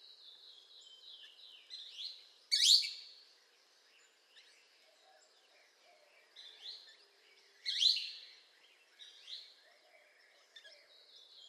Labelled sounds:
Thick-billed Kingbird (Tyrannus crassirostris)
- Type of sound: call